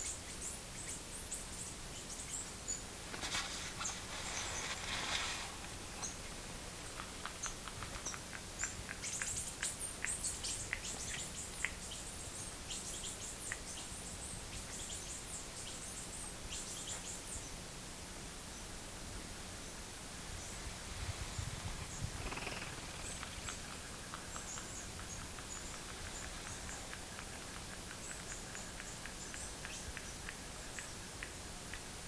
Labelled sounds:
Lacrimose Mountain Tanager (Anisognathus lacrymosus)